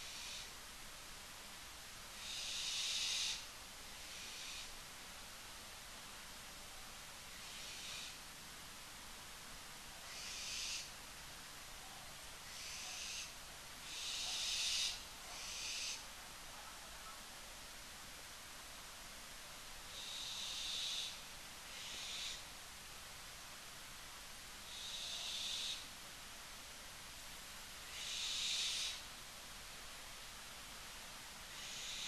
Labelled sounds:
Western Barn Owl (Tyto alba)
- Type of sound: begging call